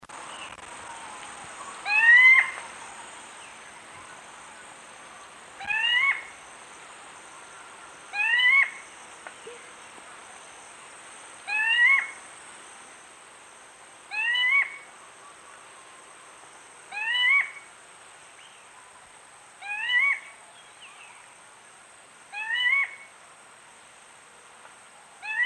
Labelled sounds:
Spectacled Thrush (Turdus nudigenis)
- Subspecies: nudigenis
- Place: Finca La Pradera, Parroquia Remolinos, Municipio Puerto Lopez, Meta, Colombia
- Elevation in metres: 400
- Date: 2000-04-17 17:38